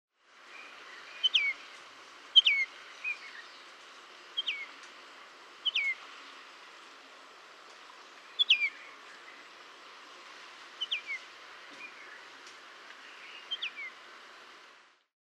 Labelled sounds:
Red-winged Starling (Onychognathus morio)
- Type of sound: call
- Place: Siavonga area, Southern province, Zambia
- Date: 2017-12-05 14:00
- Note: A single bird in flight